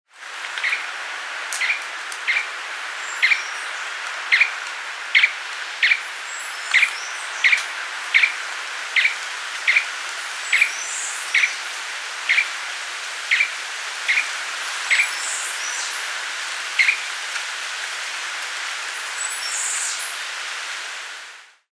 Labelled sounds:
Northern White-fringed Antwren (Formicivora intermedia)
- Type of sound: call
- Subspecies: tobagensis
- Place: Blue Waters Inn, Speyside, Tobago, Trinidad & Tobago
- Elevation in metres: 30
- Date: 2019-02-23 17:30
- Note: Calls from a male as responded to playback and maneuvered at about 2-5m up in semi-deciduous woodland on grounds of hotel. Wind and wave noise